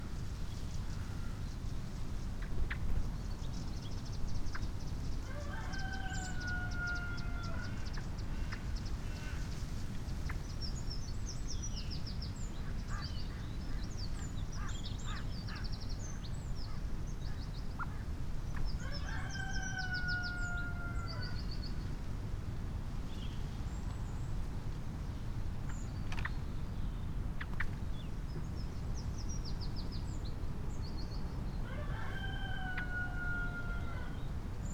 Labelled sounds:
Common Blackbird (Turdus merula)
- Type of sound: call
- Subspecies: merula
- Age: adult
- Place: Ryedale District, (near Helperthorpe), North Yorkshire, England, United Kingdom
- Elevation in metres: 80
- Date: 2021-01-30 07:26
- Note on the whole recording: Blackbird call ... upward pointing xlr SASS to Zoom H5 ... not edited ... background noise ... windy with snow showers